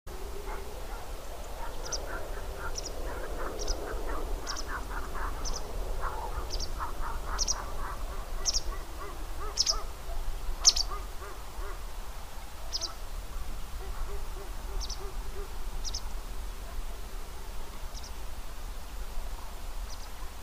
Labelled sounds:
White Wagtail (Motacilla alba)
- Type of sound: flight call
- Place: espartinas, sevilla, andalucía, Spain
- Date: 2017-01-07
- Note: Grabación realizada por audiotrampeo en un olivar avandonado cerca del pueblo donde la gente va a pasear y sacar sus mascotas